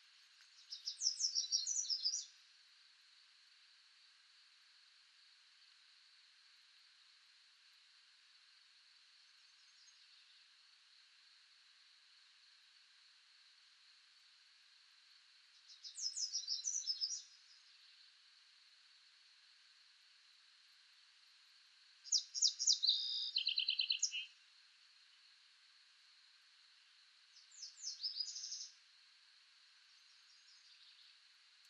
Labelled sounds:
Song Sparrow (Melospiza melodia)
- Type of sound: song